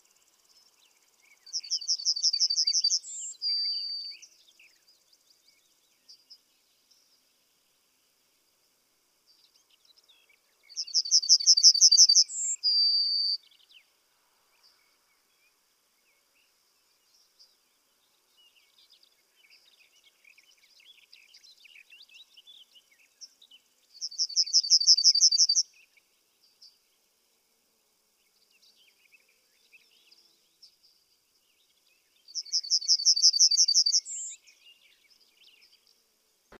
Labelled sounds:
Yellowhammer (Emberiza citrinella)
- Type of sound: song